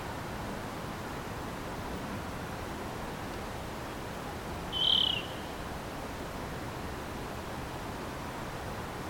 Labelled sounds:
Water Rail (Rallus aquaticus)
- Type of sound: flight call, nocturnal flight call
- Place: Great Britain (near Wimborne Minster), Dorset, England, United Kingdom
- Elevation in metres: 20
- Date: 2020-09-15 00:30
- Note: Not sure what this sound or species if it is a bird . Would like some points at to what species to look at